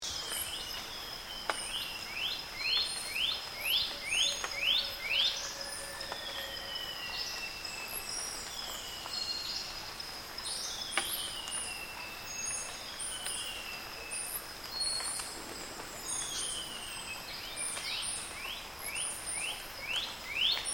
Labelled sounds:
Rufous Paradise Flycatcher (Terpsiphone cinnamomea)
- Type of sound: song
- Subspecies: cinnamomea
- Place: Mindanao; Zamboanga, Pasonanca Watershed Reserve, Cabonegro, Philippines
- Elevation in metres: 650
- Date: 2009-12-11
- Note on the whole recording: Previously published on AVoCet as AV10989. Certainty: 100%. ID determined by: not specifically indicated; recordist normally sees birds recorded and indicates if any question. GPS: estimate from Google Earth